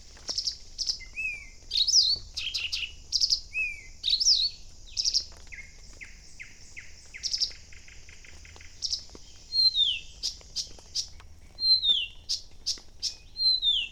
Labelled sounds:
Blyth's Reed Warbler (Acrocephalus dumetorum)
- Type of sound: song